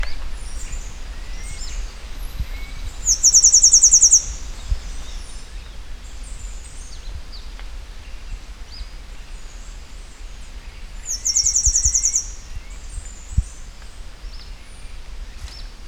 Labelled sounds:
Temminck's Seedeater (Sporophila falcirostris)
- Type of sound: song
- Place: Antônio Dias, Minas Gerais, Brazil
- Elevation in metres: 400
- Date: 2016-07-30 10:00